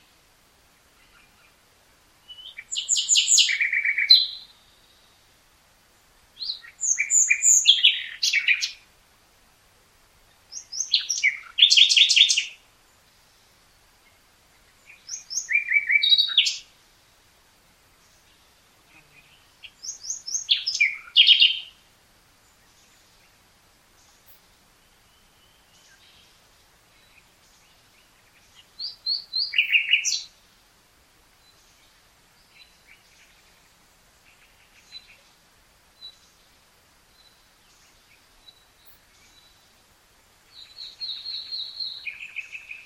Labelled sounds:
Common Nightingale (Luscinia megarhynchos)
- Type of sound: song